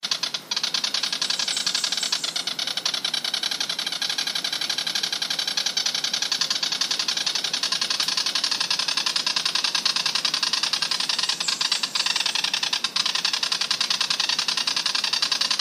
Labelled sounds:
Buff-browed Foliage-gleaner (Syndactyla rufosuperciliata)
- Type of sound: call
- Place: Parque Estadual Intervales, SP, Brazil
- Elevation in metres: 800
- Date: 2016-09-11 11:30